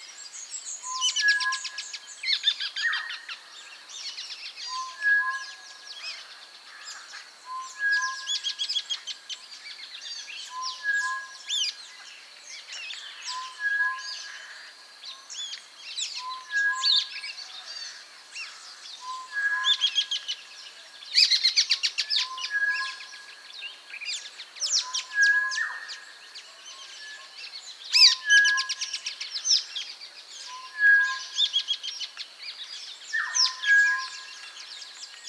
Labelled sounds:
Speckled Mousebird (Colius striatus)
- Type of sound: call